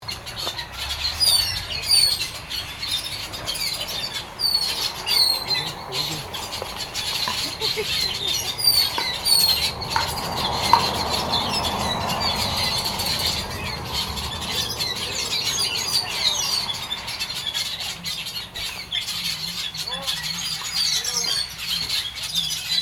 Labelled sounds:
Yellow-shouldered Blackbird (Agelaius xanthomus)
- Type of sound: call
- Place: La Parguera, Palmarejo, Lajas, Puerto Rico
- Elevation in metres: 0
- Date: 2022-01-31 16:30